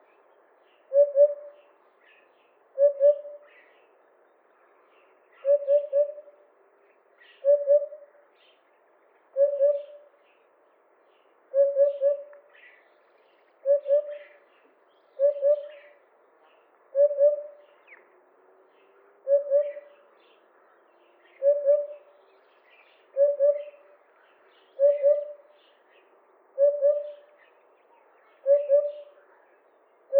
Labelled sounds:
Eurasian Hoopoe (Upupa epops)
- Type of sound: song
- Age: adult
- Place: Arrondissement de Prades (near Arboussols), Pyrénées-Orientales, Occitanie, France
- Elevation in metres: 550
- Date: 2021-06-10 06:28
- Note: Tascam DR05x - Dodotronic parabole